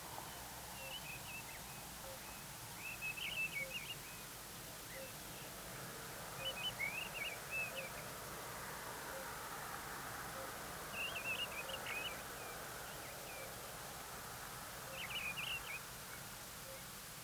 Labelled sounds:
Mistle Thrush (Turdus viscivorus)
- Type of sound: song
- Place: Arrondissement de Carpentras (near Bédoin), Vaucluse, Provence-Alpes-Côte d'Azur, France
- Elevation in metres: 1800
- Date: 2022-05-01 07:30